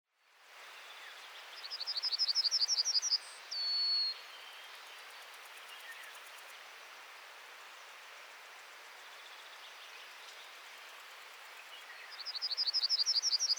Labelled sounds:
Yellowhammer (Emberiza citrinella)
- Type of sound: song
- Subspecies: erythrogenys
- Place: Oskemen, Ulbinskiy Valley, Kazakhstan
- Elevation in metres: 367
- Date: 2013-06-27 09:00
- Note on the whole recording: Dialect XsB